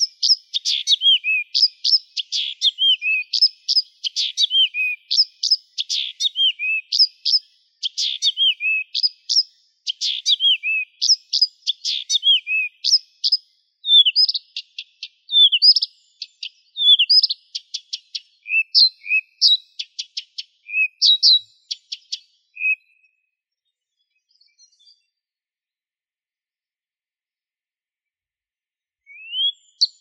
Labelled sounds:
Blyth's Reed Warbler (Acrocephalus dumetorum)
- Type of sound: song